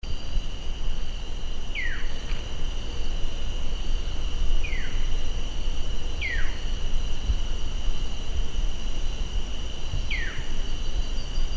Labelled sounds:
Buff-throated Woodcreeper (Xiphorhynchus guttatus)
- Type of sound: call
- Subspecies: guttatoides
- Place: Ramal Seringal Cachoeira, Xapuri, Acre, Brazil
- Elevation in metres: 260
- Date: 2013-06-23 06:30